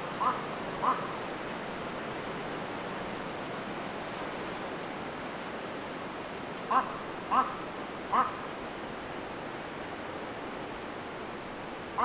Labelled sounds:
Northern Raven (Corvus corax)
- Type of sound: call